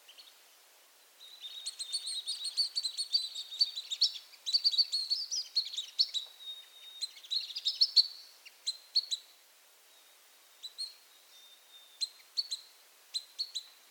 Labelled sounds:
Pygmy Nuthatch (Sitta pygmaea)
- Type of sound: call